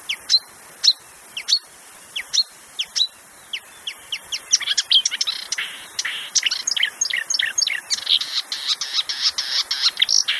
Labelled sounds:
Marsh Warbler (Acrocephalus palustris)
- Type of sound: song